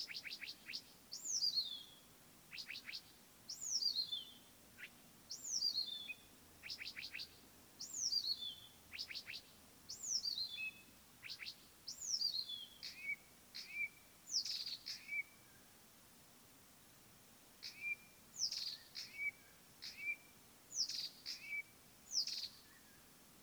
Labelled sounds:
Blyth's Reed Warbler (Acrocephalus dumetorum)
- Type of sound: song